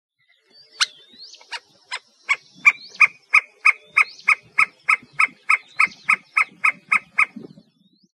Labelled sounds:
Sirkeer Malkoha (Taccocua leschenaultii)
- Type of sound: call
- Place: Savalsang, Bijapur, Karnataka, India
- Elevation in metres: 650
- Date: 2022-08-31 08:00